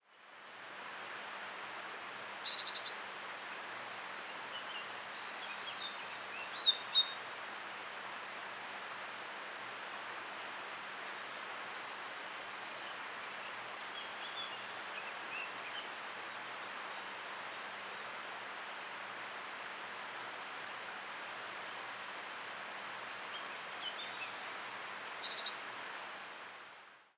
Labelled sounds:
Great Tit (Parus major)
- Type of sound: call
- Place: O Eume (near A Capela), A Coruña, Galicia, Spain
- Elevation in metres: 100
- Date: 2017-07-06 09:00
- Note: SennheiserME66-K6/ZOOM H2n ; High Pass Filter 3000Hz 6db